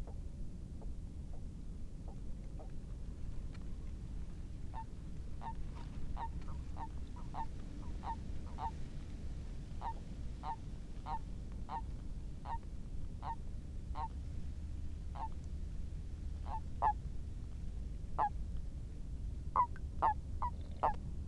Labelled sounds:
Common Toad (Bufo bufo)
- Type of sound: advertisement call